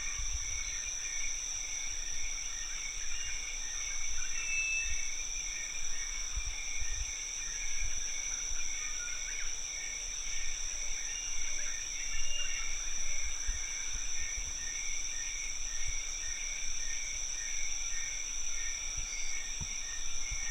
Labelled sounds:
Pale-breasted Illadopsis (Illadopsis rufipennis)
- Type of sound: call
- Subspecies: rufipennis
- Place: Chimpanzee Camp, Korup National Park, Cameroon
- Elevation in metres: 160
- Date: 2015-03-05 08:00